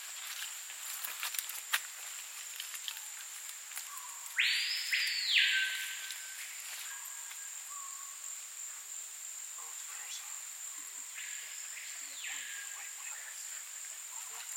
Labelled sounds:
Screaming Piha (Lipaugus vociferans)
- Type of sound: call
- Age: adult
- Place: Potaro-Siparuni, Guyana
- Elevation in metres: 50
- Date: 2020-01-21 16:15
- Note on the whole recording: Calls from single individual overhead with several other individuals calling in the distance